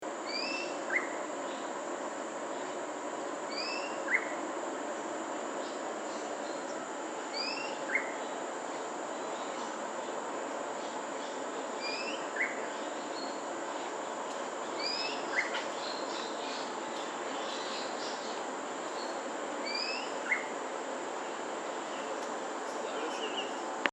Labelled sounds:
Greater Racket-tailed Drongo (Dicrurus paradiseus)
- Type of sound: call
- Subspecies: platurus
- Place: Singapore Botanic Gardens, Singapore
- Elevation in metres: 30
- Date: 2016-10-21 16:46
- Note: Call and response from 2 birds in different trees